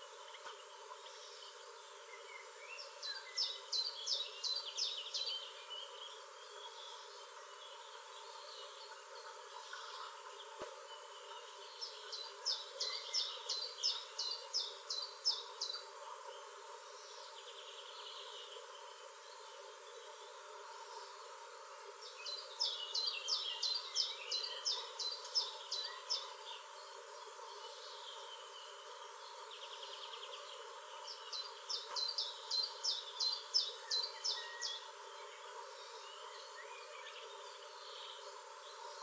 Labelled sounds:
Common Chiffchaff (Phylloscopus collybita)
- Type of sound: song